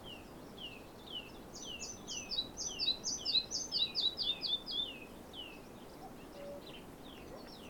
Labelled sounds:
Red-breasted Flycatcher (Ficedula parva)
- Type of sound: song
- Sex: male
- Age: adult
- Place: Ouessant, Cost Ar Reun, France
- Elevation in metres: 20
- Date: 2023-05-21 10:48
- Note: Discovering by Laurent Spanneut